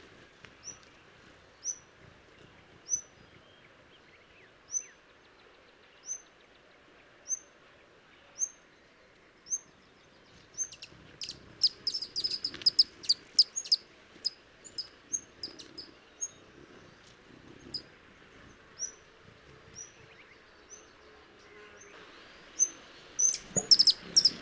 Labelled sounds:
Blue-throated Mountaingem (Lampornis clemenciae)